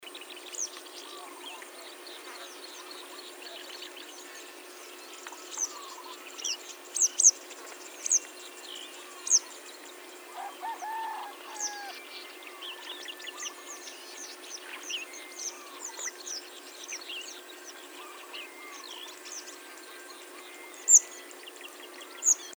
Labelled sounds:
Eastern Yellow Wagtail (Motacilla tschutschensis)
- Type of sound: call
- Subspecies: macronyx
- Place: Phnom Krom Marsh, nr Siem Reap, Cambodia
- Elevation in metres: 10
- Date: 2013-03-13 08:20